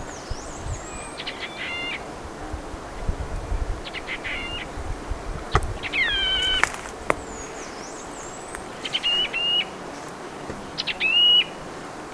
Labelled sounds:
Siberian Nuthatch (Sitta arctica)